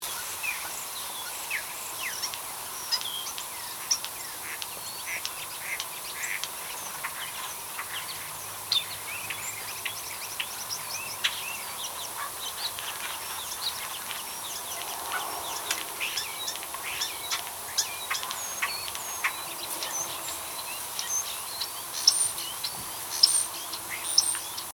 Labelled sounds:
Common Starling (Sturnus vulgaris)
- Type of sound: imitation, song, mimicry/imitation
- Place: 10043 Sayersbrook Road, Washington County, Missouri, United States
- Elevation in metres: 280
- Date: 2021-02-03 17:00